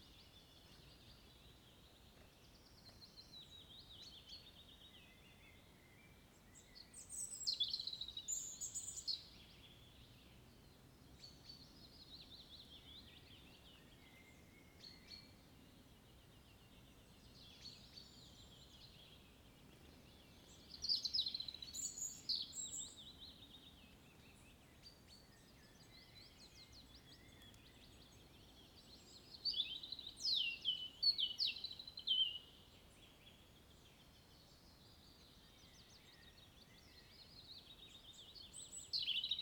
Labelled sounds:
European Robin (Erithacus rubecula)
- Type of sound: song